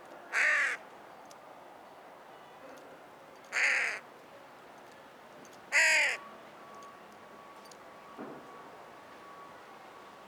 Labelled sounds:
Carrion Crow (Corvus corone)
- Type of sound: begging call